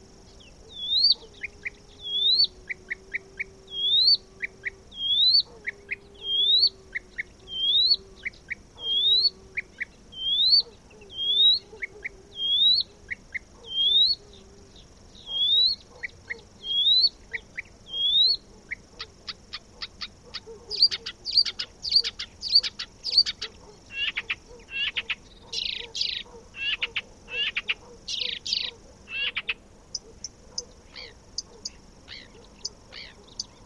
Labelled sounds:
Blyth's Reed Warbler (Acrocephalus dumetorum)
- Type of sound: song